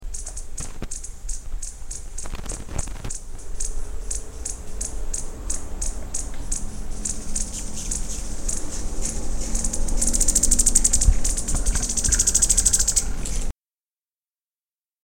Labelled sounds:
Oaxaca Hummingbird (Eupherusa cyanophrys)
- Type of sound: song
- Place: Mexico, Oaxaca, Pluma Hidalgo
- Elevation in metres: 1000
- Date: 2012-03-05 17:00